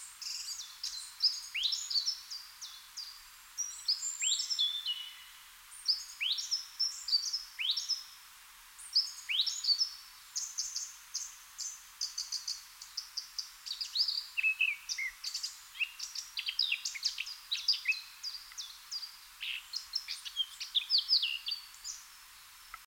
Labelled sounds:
Eurasian Blackcap (Sylvia atricapilla)
- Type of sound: song